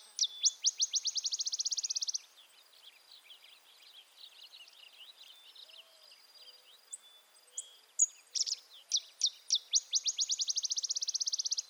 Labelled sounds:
Botteri's Sparrow (Peucaea botterii)
- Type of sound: song